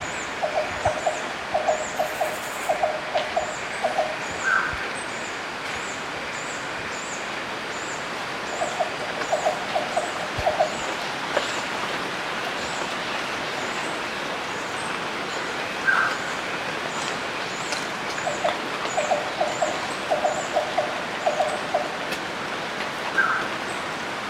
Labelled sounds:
Black-banded Barbet (Psilopogon javensis)
- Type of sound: song
- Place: Carita, West Java, Indonesia
- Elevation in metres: 150
- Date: 2009-08-24